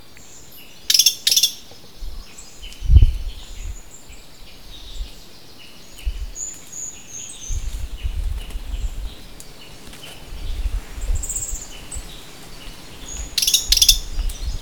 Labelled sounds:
Malagasy Brush Warbler (Nesillas typica)
- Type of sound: call
- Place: Andasibe, Perinet, Toamasina, Madagascar
- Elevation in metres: 950
- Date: 2010-12-30 08:30